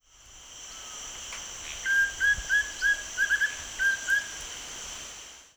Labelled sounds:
Wing-barred Piprites (Piprites chloris)
- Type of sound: song
- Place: ZF2 km 34, 80km north of Manaus, Brazil
- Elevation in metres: 110
- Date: 2019-04-03 11:24
- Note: Terra firme. Canopy around the ZF 2-tower